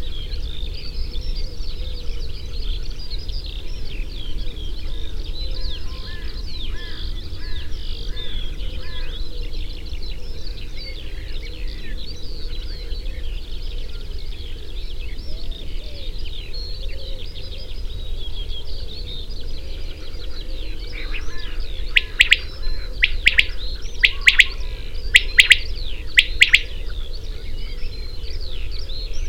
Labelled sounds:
Common Quail (Coturnix coturnix)
- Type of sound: call